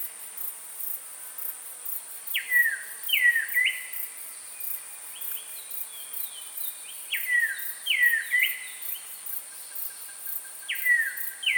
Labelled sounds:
African Emerald Cuckoo (Chrysococcyx cupreus)
- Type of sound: song
- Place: Bobiri Butterfly Reserve, Ghana
- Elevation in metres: 220
- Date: 2018-04-07 11:30
- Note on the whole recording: Natural calls from single individual perched about 7 meters high on branch in wooded forest